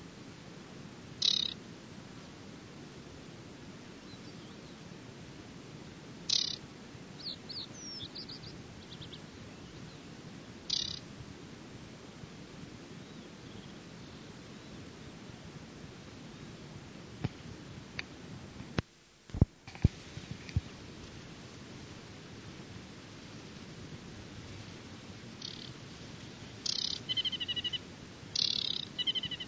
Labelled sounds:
Aquatic Warbler (Acrocephalus paludicola)
- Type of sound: song